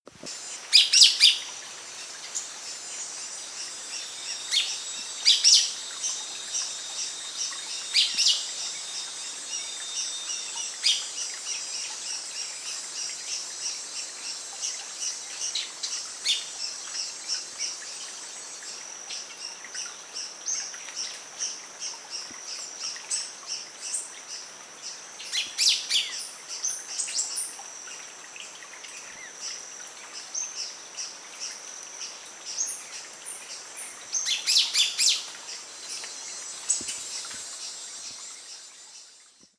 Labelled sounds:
Yellow-green Grosbeak (Caryothraustes canadensis)
- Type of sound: song
- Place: Roura, Montagne des Chevaux, French Guiana
- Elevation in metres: 110
- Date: 2020-01-01 09:30